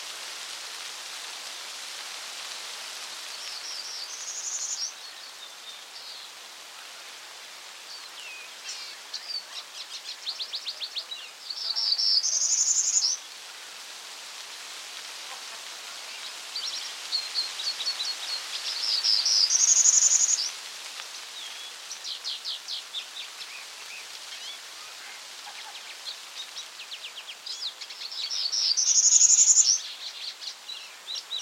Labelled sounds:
Tropical Parula (Setophaga pitiayumi)
- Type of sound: song